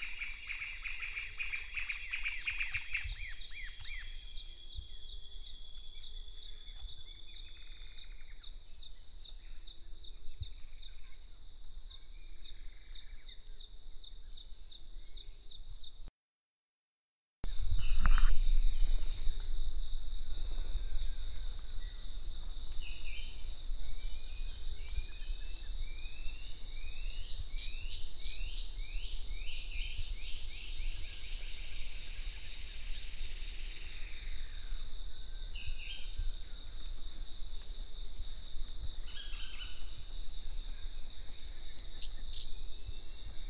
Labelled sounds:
Scaled Antbird (Drymophila squamata)
- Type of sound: song